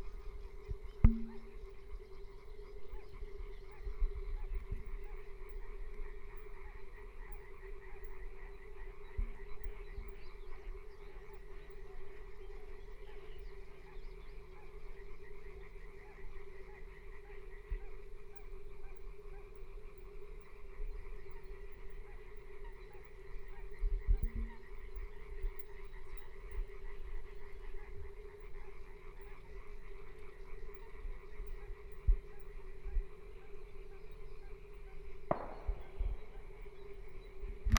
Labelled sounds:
Little Crake (Zapornia parva)
- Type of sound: song